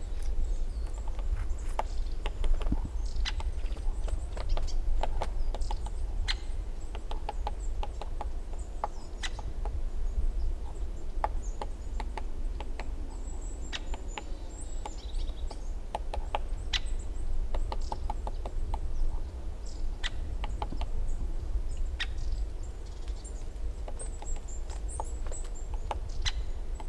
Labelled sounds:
Great Spotted Woodpecker (Dendrocopos major)